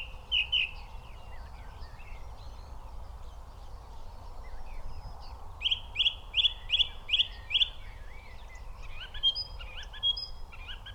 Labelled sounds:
Song Thrush (Turdus philomelos)
- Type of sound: song